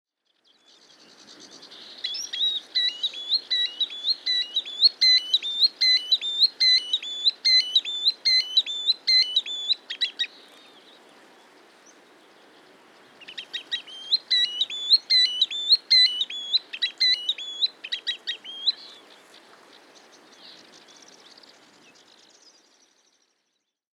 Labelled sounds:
Green Sandpiper (Tringa ochropus)
- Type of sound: song
- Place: Sala Municipality, Västmanland County, Sweden
- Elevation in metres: 60
- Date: 2022-06-05 08:00